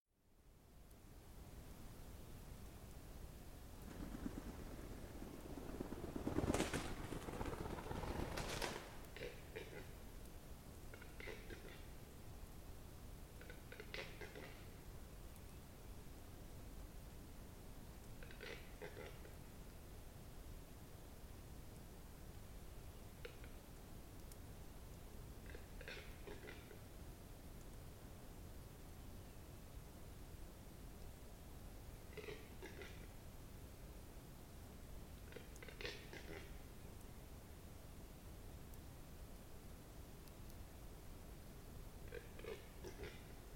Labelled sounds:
Western Capercaillie (Tetrao urogallus)
- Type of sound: call
- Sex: male
- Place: Stor-Elvdal, Hedmark, Norway
- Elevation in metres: 750
- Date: 2018-04-25 20:00
- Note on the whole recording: The recording opens with the sound of a male Capercaillie landing in a tree. The opening calls are the grunts that seem (usually?) to proceed the full display vocalisations - that contains 'popping' notes. The popping component is towards the end of the clip and is, unfortunately, not that loud - the bird must have moved position. Because I was in a hide and did not see the bird, I don't know if it was making the calls from a perch in a tree or on the ground. At the end of the recording (edited down from several hours) the bird flies off